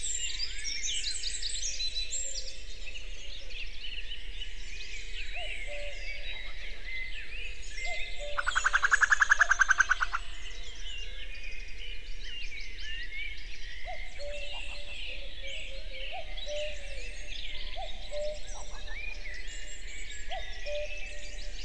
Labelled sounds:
Common Cuckoo (Cuculus canorus)
- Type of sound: song
- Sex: female, male
- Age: adult
- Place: Bishops Wood, near Chipnall, Shropshire/Staffordshire, England, United Kingdom
- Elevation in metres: 140
- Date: 2021-05-17 04:00
- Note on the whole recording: Male typical song and song variant and female song